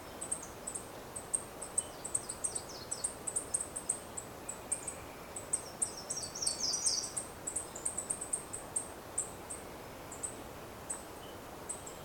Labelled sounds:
Common Bush Tanager (Chlorospingus flavopectus)